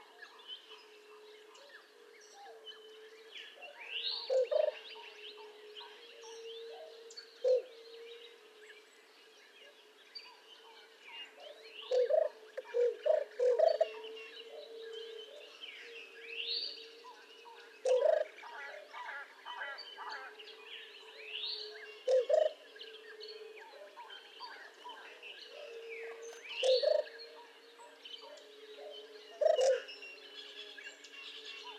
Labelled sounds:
Russet-crowned Motmot (Momotus mexicanus)
- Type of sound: call